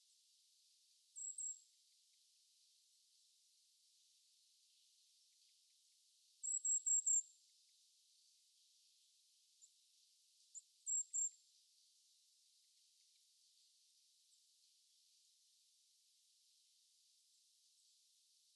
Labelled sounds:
Goldcrest (Regulus regulus)
- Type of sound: call